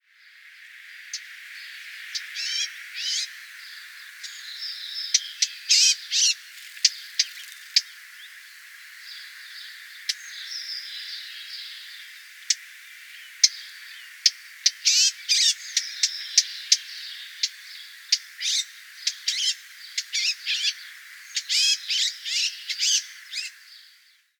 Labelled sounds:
Eurasian Blackcap (Sylvia atricapilla)
- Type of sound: alarm call, call
- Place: Staupshaugen, Levanger, Nord-Trøndelag, Norway
- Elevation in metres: 20
- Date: 2015-05-30 07:00